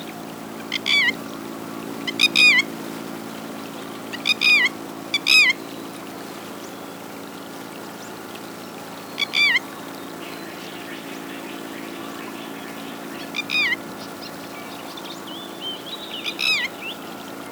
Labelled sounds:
Red-wattled Lapwing (Vanellus indicus)
- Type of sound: call, song
- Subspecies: atronuchalis
- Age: adult
- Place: Laem Phak Bia (near ตำบล แหลมผักเบี้ย), อำเภอ บ้านแหลม, เพชรบุรี, Thailand
- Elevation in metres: 10
- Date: 2024-02-25 09:00